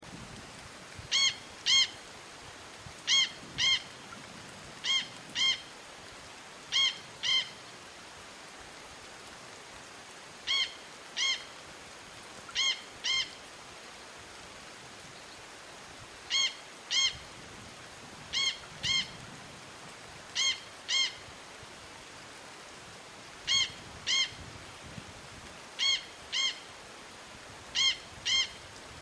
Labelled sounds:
Corn Crake (Crex crex)
- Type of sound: song
- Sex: female
- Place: Radøy, Hordaland, Norway
- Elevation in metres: 30
- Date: 2017-05-26 01:30